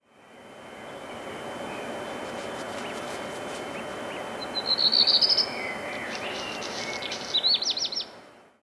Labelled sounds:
Eurasian Wigeon (Mareca penelope)
- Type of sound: nocturnal flight call
- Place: Hoboken, Antwerpen, Vlaanderen, Belgium
- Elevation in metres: 10
- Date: 2020-04-12 05:30